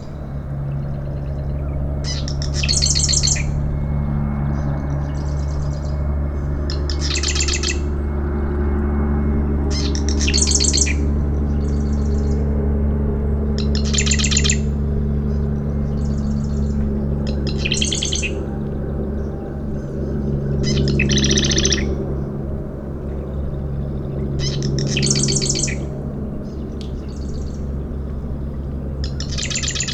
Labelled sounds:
Marsh Wren (Cistothorus palustris)
- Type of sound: song